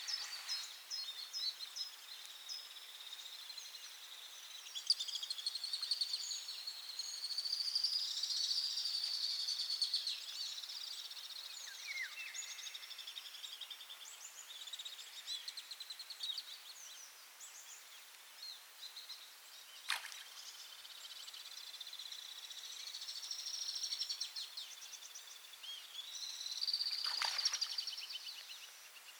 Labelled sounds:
Alpine Swift (Tachymarptis melba)
- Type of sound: call
- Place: Vallon-Pont-d'Arc, Ardèche, Auvergne-Rhône-Alpes, France
- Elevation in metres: 70
- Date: 2017-08-06 06:30
- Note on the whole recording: Colony on a cliff above the Ardèche river at sunrise